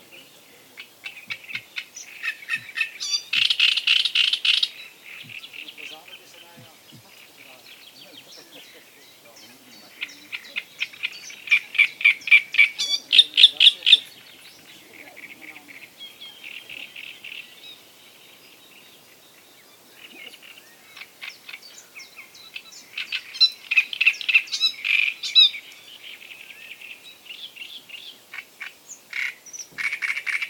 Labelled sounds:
Great Reed Warbler (Acrocephalus arundinaceus)
- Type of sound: song